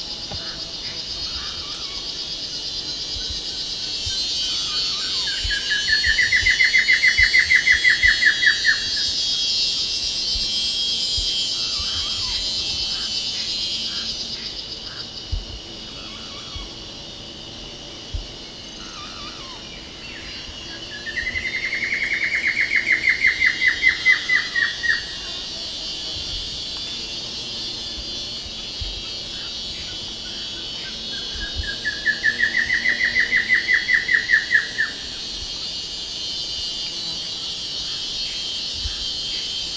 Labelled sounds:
Buff-throated Woodcreeper (Xiphorhynchus guttatus)
- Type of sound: song
- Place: Noel Kempff Mercado National Park, Los Fierros, Bolivia
- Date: 2002-10-30 05:30
- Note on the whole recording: Perch height 30 m. Distance to mike: 50 m. series of four songs. Habitat: Evergreen lowland forest, Terra firme forest. Ref: NKM02A374